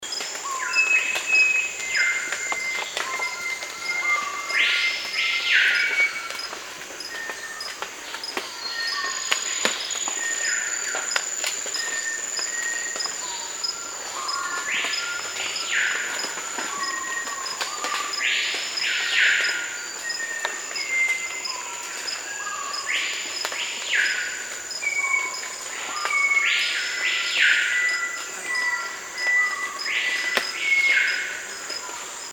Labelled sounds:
Southern Nightingale-Wren (Microcerculus marginatus)
- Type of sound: song
- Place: Cristalino Jungle Lodge, MT, Brazil
- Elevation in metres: 260
- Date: 2003-11-27 07:25
- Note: Trilha das Rochas - terra firme forest - complete song